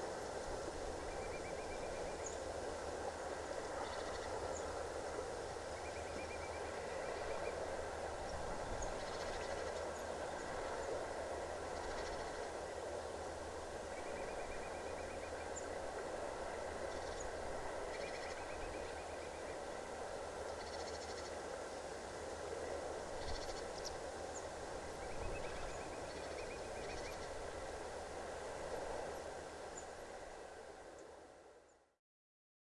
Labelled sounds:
Eurasian Whimbrel (Numenius phaeopus)